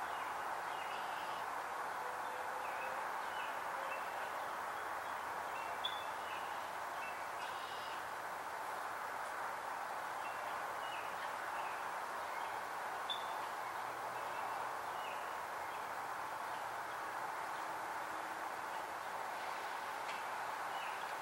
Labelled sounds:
Red-winged Blackbird (Agelaius phoeniceus)